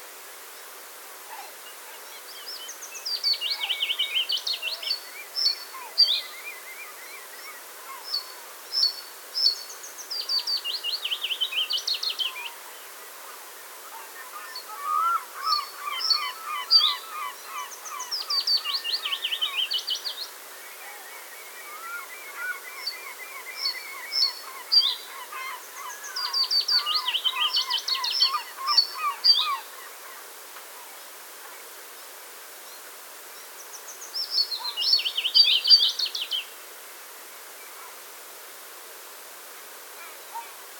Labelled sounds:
Willow Warbler (Phylloscopus trochilus)
- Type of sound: song